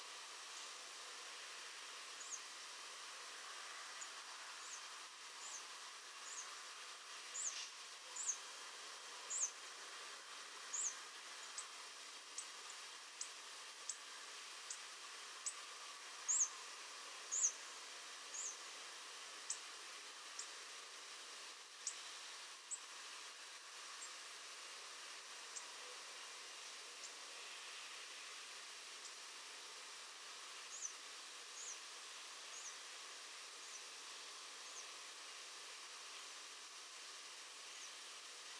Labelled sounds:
Hawfinch (Coccothraustes coccothraustes)
- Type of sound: nocturnal flight call
- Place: Plaça Vila VNG - Catalunya, Spain
- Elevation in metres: 20
- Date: 2021-10-26 01:50